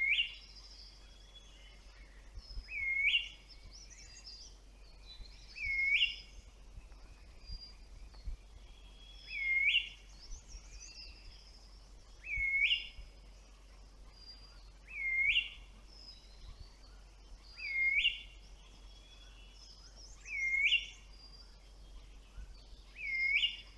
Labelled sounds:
Chestnut-crowned Laughingthrush (Trochalopteron erythrocephalum)
- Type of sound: call